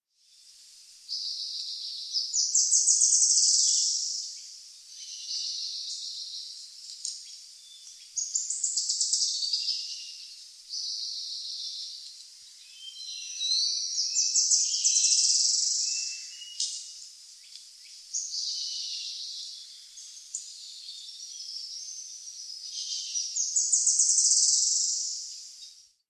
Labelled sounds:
Chestnut-shouldered Antwren (Euchrepomis humeralis)
- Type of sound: song
- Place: Amazon Manu Lodge, Madre de Dios, Peru
- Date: 2009-07-26 08:30
- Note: ID certainty 100%. (Archiv. tape 544 side A track 171 seq. A)